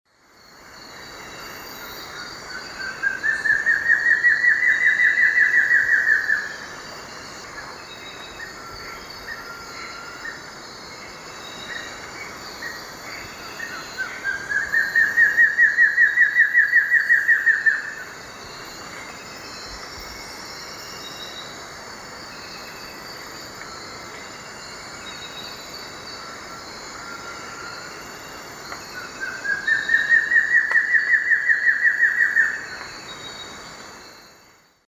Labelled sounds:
Buff-throated Woodcreeper (Xiphorhynchus guttatus)
- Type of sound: song
- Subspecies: guttatoides
- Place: Sucumbíos: Pañacocha, left (n) bank Río Napo, Ecuador
- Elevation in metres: 230